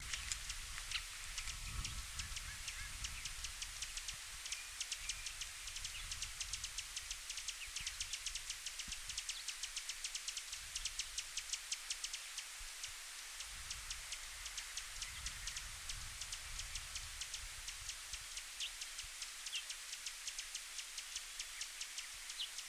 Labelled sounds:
Anna's Hummingbird (Calypte anna)
- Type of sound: call
- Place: Anza-Borrego desert, CA, United States
- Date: 2007-02-20 06:45
- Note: ID certainty 100%. (Archiv. tape 500 side A track 444 seq. A)